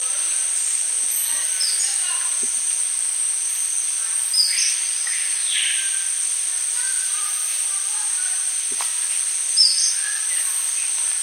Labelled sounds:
Ruddy-tailed Flycatcher (Terenotriccus erythrurus)
- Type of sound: song
- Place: Montsinéry, sentier du bagne des Annamites, French Guiana
- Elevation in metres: 20
- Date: 2018-09-08 16:00